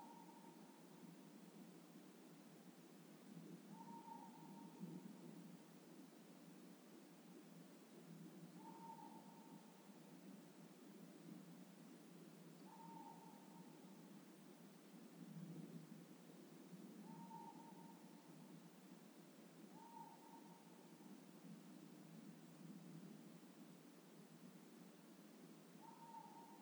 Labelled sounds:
Tawny Owl (Strix aluco)
- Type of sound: song